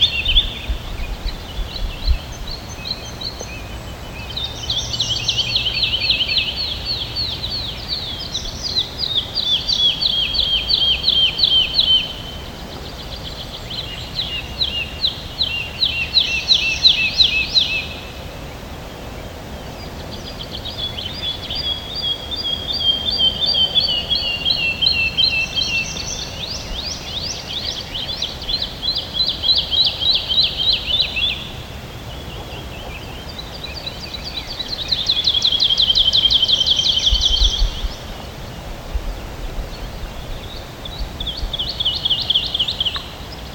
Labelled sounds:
Woodlark (Lullula arborea)
- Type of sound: song